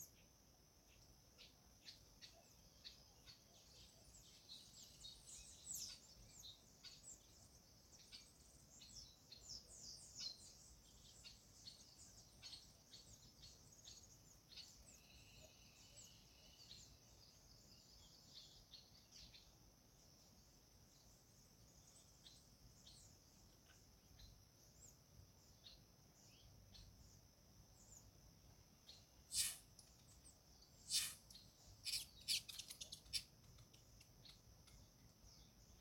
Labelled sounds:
Black-headed Weaver (Ploceus melanocephalus)
- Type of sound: song